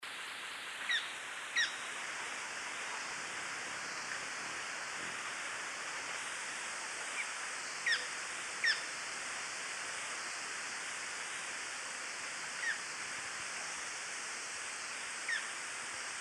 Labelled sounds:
White-flanked Antwren (Myrmotherula axillaris)
- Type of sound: call
- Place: Igarapé do Limão, Ilha do Curuá, Arquipélago do Bailique, Macapá, Amapá, Brazil
- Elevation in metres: 30
- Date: 1996-11-14 11:00
- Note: DCB 122-14